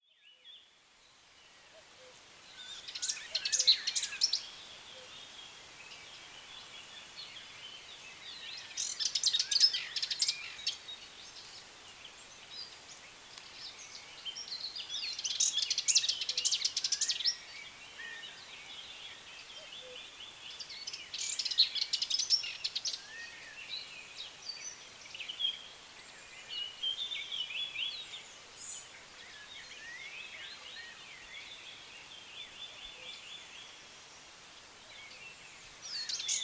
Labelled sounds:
Subalpine Warbler (Sylvia cantillans)
- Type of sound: song
- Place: Villa Passo, TE, Italy
- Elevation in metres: 600
- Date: 2018-04-28 11:30
- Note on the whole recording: Singing among bushes near a little pond, breeding ground. Same bird of XC412781 and XC412779